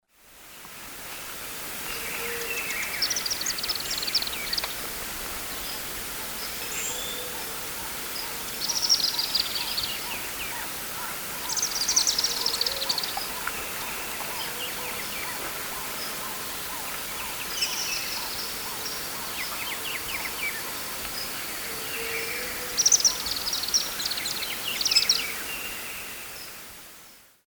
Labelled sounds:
Short-tailed Swift (Chaetura brachyura)
- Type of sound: flight call
- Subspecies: ocypetes
- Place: Loja: Macará-Zapotillo road, Ecuador
- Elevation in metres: 600
- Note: Moore et al. 2013: Bird Sounds of Ecuador DVD 4 birds